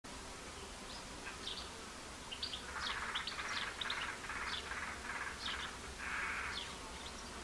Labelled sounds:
European Roller (Coracias garrulus)
- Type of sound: call
- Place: la lantejuela, sevilla, andalucía, Spain
- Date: 2016-04-07